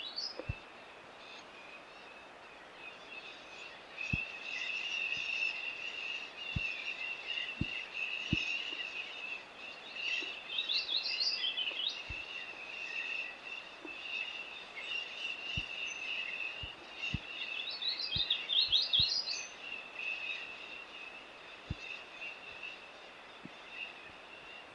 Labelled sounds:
Golden-plumed Parakeet (Leptosittaca branickii)
- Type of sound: flight call
- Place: San Sebastian (near Loja), Loja, Loja, Ecuador
- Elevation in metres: 2300
- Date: 2022-05-16 17:00
- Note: Bandada de Golden-plumed Parakeet (aprox. 60 individuos) grabados desde una distancia aproximada de 400 metros. La grabación fue modificada con una reducción de ruido mediante la aplicación Audacity, con los parámetros que vienen en configuración por defecto. dB: 12 Sensibilidad: 6,00 Suavizador de frecuencia: 3